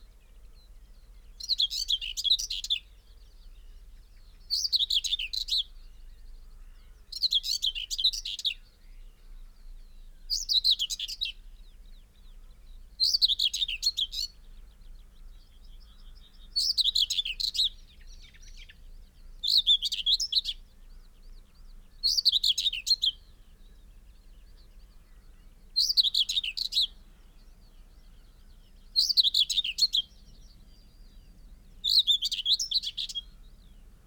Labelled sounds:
Common Whitethroat (Curruca communis)
- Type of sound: song